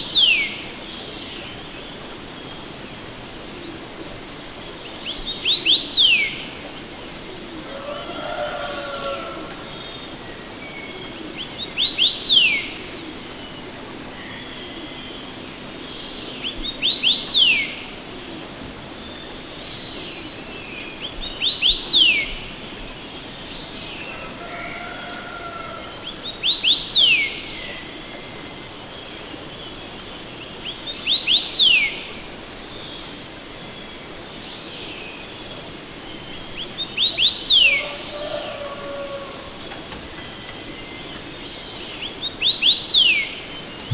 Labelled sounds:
White-eared Sibia (Heterophasia auricularis)
- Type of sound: song